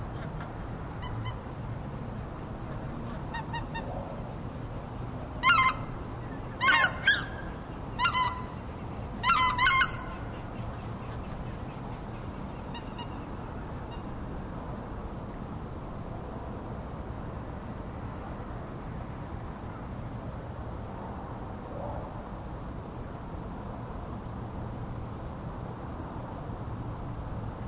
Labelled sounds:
Greater White-fronted Goose (Anser albifrons)
- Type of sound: flight call